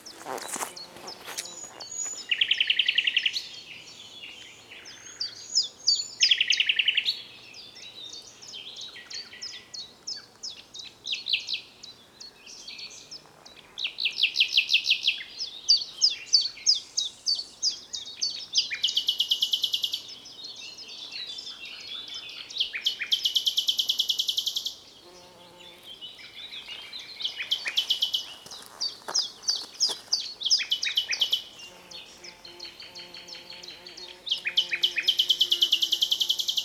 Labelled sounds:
Common Nightingale (Luscinia megarhynchos)
- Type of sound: song
- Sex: male
- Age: adult
- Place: Langbroek, Wijk bij Duurstede, Utrecht, Netherlands
- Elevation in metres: 8
- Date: 2021-05-13 16:06
- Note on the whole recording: Olympus LS12 with 2 Primo EM172 mics. Two males were singing approx. 15 m apart from dense shrubbery, a.o. willow, hawthorn